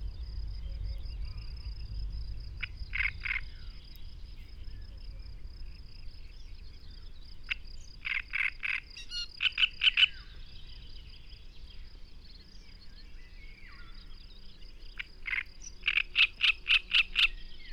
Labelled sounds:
Great Reed Warbler (Acrocephalus arundinaceus)
- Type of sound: song